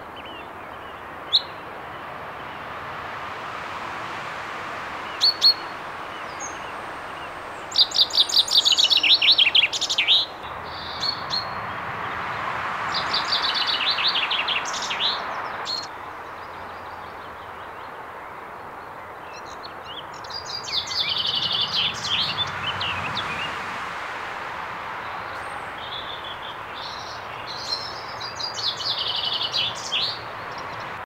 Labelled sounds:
Common Chaffinch (Fringilla coelebs)